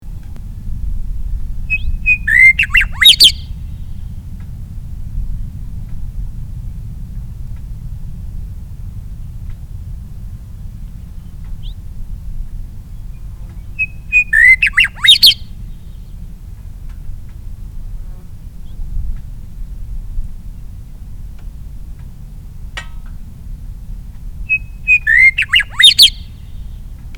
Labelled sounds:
Western Meadowlark (Sturnella neglecta)
- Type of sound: song
- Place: Rancho Murieta, Sacramento County, California, United States
- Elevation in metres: 100
- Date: 2015-02-11 12:00